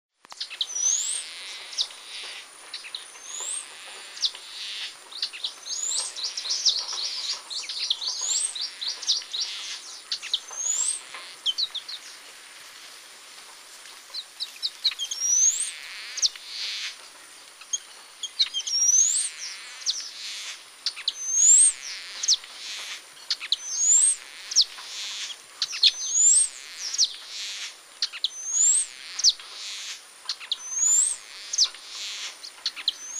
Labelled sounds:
Black-headed Weaver (Ploceus melanocephalus)
- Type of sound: call, song
- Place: Kombo South, West Coast Region, Gambia
- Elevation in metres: 10
- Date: 2018-06-27 09:00